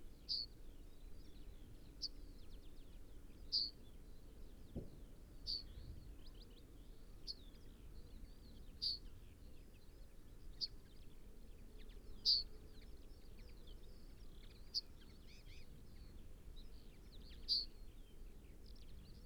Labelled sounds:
Yellowhammer (Emberiza citrinella)
- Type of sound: call